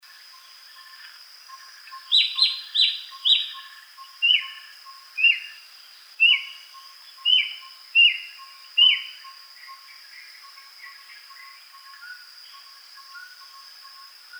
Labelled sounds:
Red-tailed Greenbul (Criniger calurus)
- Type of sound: call
- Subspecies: emini
- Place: Buhoma, Bwindi Impenetrable Forest, Uganda
- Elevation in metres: 1500
- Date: 2015-03-01 09:02
- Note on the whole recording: Same individual as in XC245961. Habitat: secondary evergreen forest, primary evergreen forest